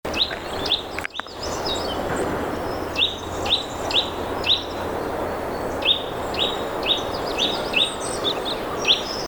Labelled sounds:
Eurasian Nuthatch (Sitta europaea)
- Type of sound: call
- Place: Mesão Frio (São Nicolau) (near Mesão Frio), Vila Pouca de Aguiar, Vila Real, Portugal
- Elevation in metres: 600
- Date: 2016-03-02 11:30